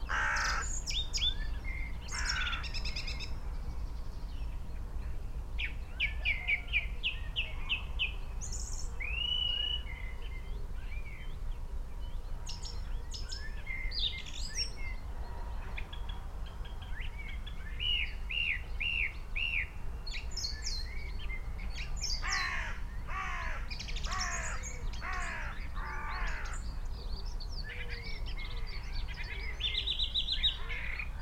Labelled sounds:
Carrion Crow (Corvus corone)
- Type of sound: flight call